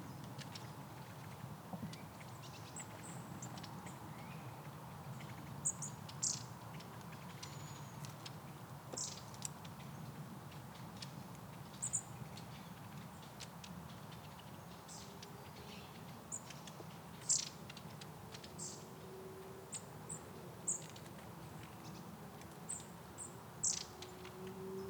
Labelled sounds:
Long-tailed Tit (Aegithalos caudatus)
- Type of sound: call